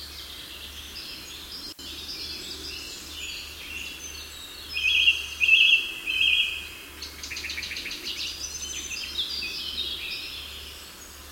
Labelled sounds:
Song Thrush (Turdus philomelos)
- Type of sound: song